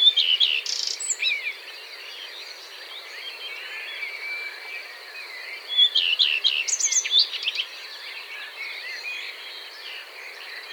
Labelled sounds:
Common Redstart (Phoenicurus phoenicurus)
- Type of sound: song